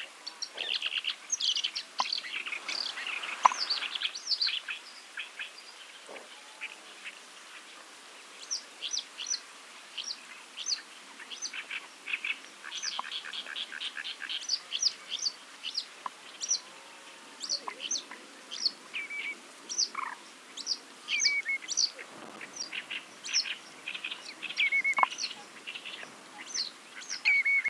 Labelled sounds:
Paddyfield Warbler (Acrocephalus agricola)
- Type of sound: song